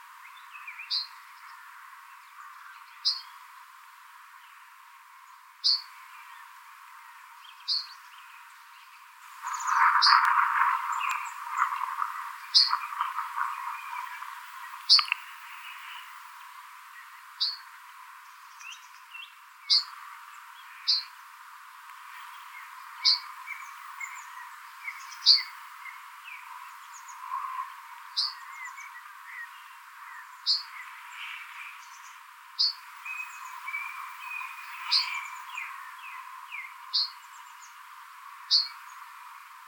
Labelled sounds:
Yellowhammer (Emberiza citrinella)